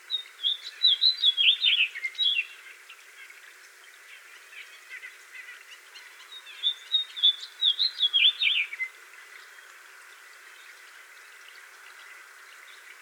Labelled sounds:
House Finch (Haemorhous mexicanus)
- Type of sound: song